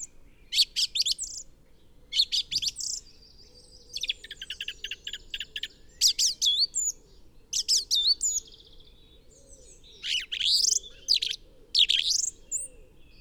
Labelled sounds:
Song Thrush (Turdus philomelos)
- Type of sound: song